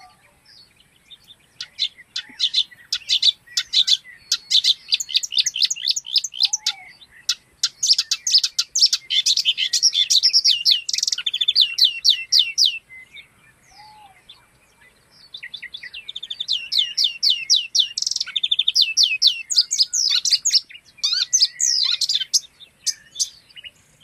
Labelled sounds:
Marsh Warbler (Acrocephalus palustris)
- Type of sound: song